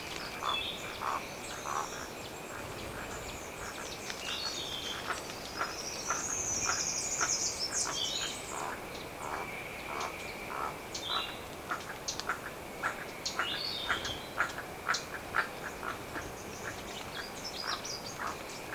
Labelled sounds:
White-throated Toucanet (Aulacorhynchus albivitta)